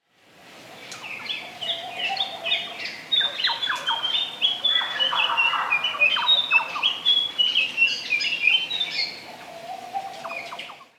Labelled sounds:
Large-billed Gerygone (Gerygone magnirostris)
- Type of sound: song
- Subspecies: cairnsensis
- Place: Coen River, Oyala Thumotang National Park, Queensland, Australia
- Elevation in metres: 80
- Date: 2018-08-30 08:00